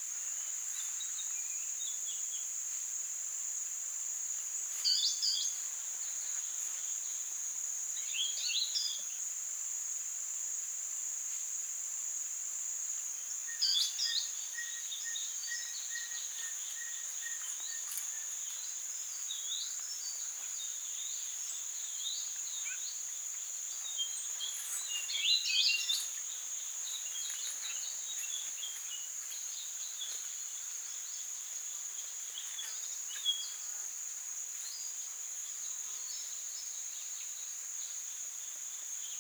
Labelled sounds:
African Shrike-flycatcher (Megabyas flammulatus)
- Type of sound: call